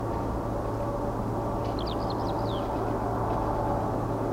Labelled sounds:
Eurasian Skylark (Alauda arvensis)
- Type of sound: nocturnal flight call
- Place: Mouroux, Seine-et-Marne, Île-de-France, France
- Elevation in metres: 140
- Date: 2023-03-21 02:00